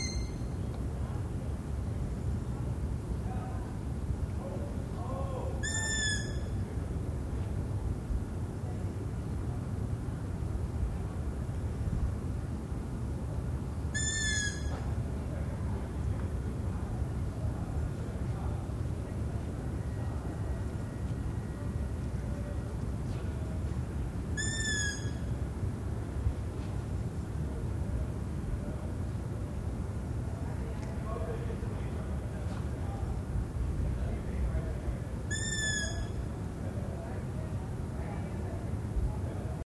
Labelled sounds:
Long-eared Owl (Asio otus)